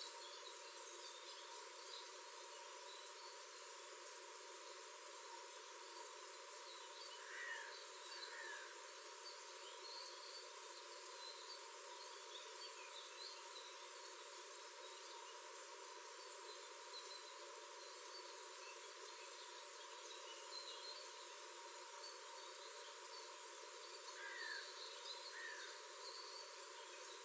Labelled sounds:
Eurasian Blackcap (Sylvia atricapilla)
- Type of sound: song